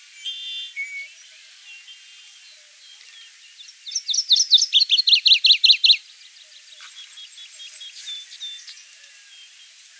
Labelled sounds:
Black-polled Yellowthroat (Geothlypis speciosa)
- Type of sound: song
- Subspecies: limnatis
- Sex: male
- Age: adult
- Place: Erongarícuaro, Michoacán, Mexico
- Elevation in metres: 2000
- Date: 2020-07-11 07:30